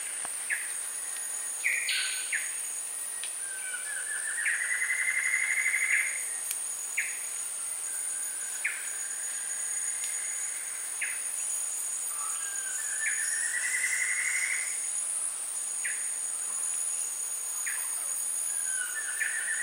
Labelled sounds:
Common Paradise Kingfisher (Tanysiptera galatea)
- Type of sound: song
- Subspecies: minor
- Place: hunting camp at Elevala River, Kiunga, Western Province, Papua New Guinea
- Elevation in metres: 40
- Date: 2019-09-07 16:30